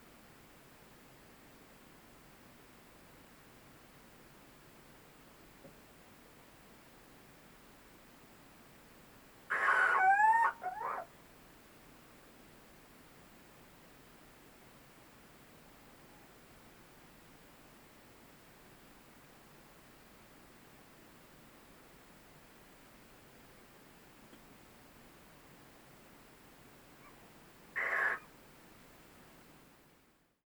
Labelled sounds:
Little Owl (Athene noctua)